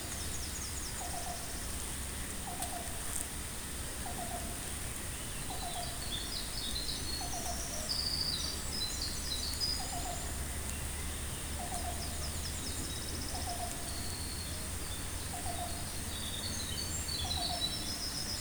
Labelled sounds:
Black-billed Cuckoo (Coccyzus erythropthalmus)
- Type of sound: song
- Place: Les Laurentides Regional County Municipality (near Mont-Tremblant), Laurentides, Quebec, Canada
- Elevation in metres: 360
- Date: 2023-07-06 07:30
- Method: in the hand